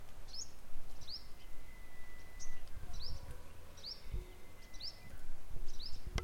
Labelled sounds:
Purple Sunbird (Cinnyris asiaticus)
- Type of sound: call
- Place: Iskhandi, Dang, Gujarat, India
- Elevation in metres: 260
- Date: 2016-01-14 07:00
- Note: is it call of Greenish warbler? call cut and enhanced using Raven pro and audacity